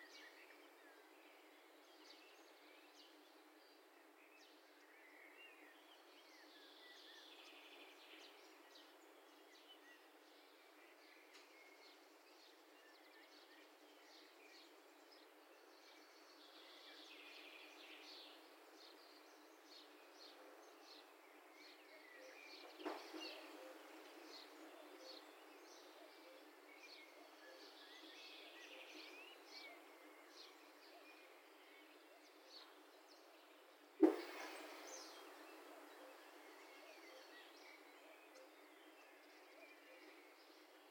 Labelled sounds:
House Sparrow (Passer domesticus)